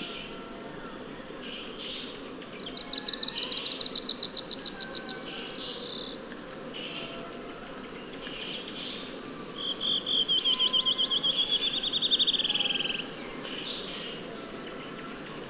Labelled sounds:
Stripe-throated Jery (Neomixis striatigula)
- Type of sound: song